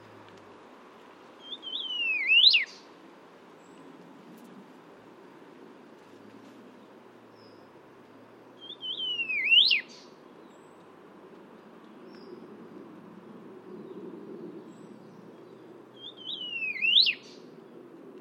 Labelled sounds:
Sunda Bush Warbler (Horornis vulcanius)
- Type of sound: song
- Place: Licin, Kabupaten Banyuwangi, Jawa Timur, Indonesia
- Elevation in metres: 1900
- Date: 2017-06-24 07:00